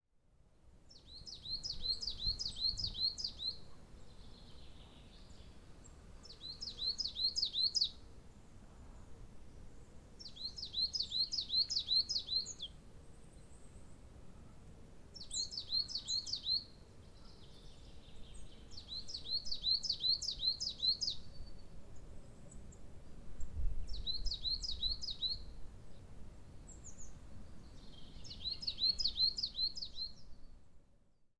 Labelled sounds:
Coal Tit (Periparus ater)
- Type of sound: song
- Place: Libavá, Olomouc, Olomoucký kraj, Czech Republic
- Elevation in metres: 480
- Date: 2022-03-12 08:00